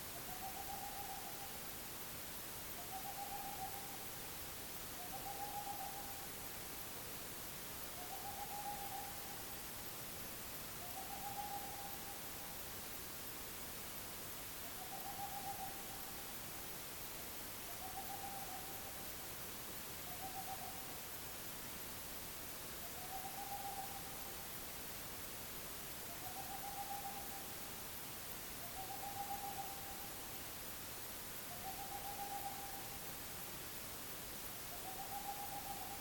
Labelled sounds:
Boreal Owl (Aegolius funereus)